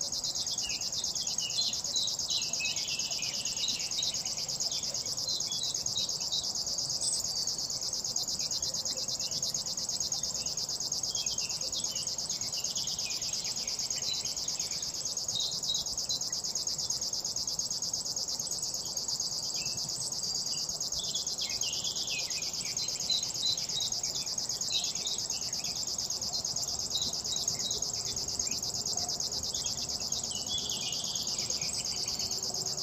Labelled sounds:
River Warbler (Locustella fluviatilis)
- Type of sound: song